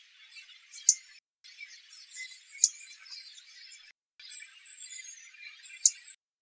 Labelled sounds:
Black Jacobin (Florisuga fusca)
- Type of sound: call
- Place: Museu de Biologia Professor Mello Leitão, Santa Teresa, Espírito Santo, Brazil
- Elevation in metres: 650
- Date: 2015-09-15 10:18